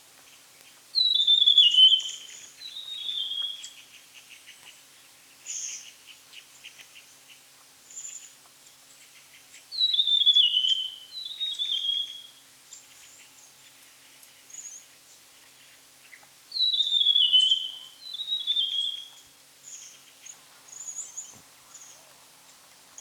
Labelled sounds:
Rufous Sibia (Heterophasia capistrata)
- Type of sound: song